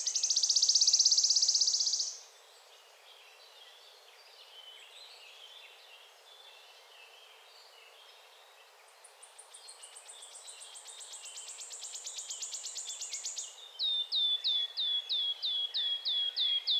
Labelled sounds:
Wood Warbler (Phylloscopus sibilatrix)